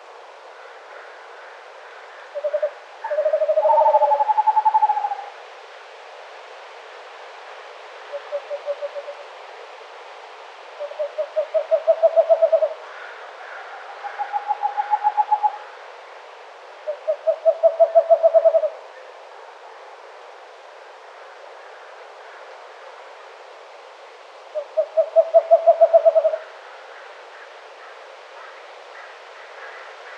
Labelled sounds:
Western Screech Owl (Megascops kennicottii)
- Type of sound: call